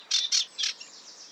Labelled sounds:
Eurasian Reed Warbler (Acrocephalus scirpaceus)
- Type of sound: "drett", call
- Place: Gif-sur-Yvette, Essonne, Île-de-France, France
- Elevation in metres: 70
- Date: 2020-06-20 05:00